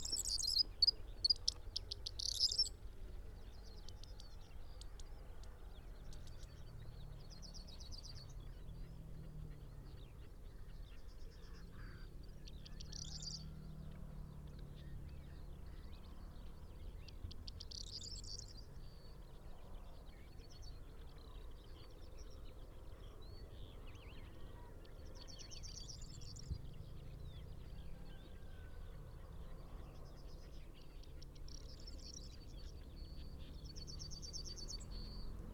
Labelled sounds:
Corn Bunting (Emberiza calandra)
- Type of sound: call, song
- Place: Ryedale District (near West Lutton), North Yorkshire, England, United Kingdom
- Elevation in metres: 90
- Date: 2019-02-16 07:22